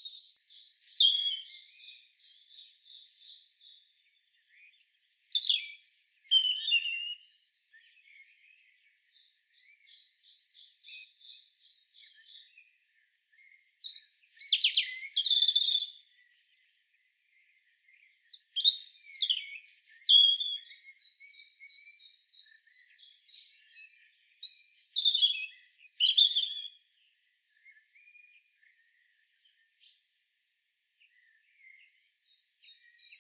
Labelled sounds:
European Robin (Erithacus rubecula)
- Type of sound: song